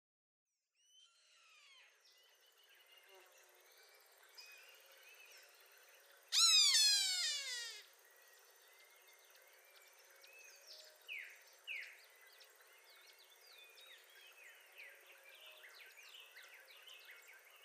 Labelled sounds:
Slender-billed Kite (Helicolestes hamatus)
- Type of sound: call
- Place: Panato - Awala - French Guiana, French Guiana
- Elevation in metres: 0
- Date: 2011-06-25 07:13